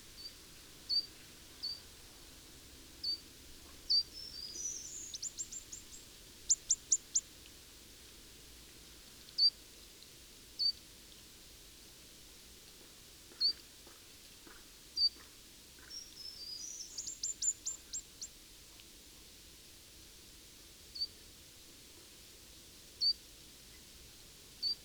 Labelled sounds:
Short-toed Treecreeper (Certhia brachydactyla)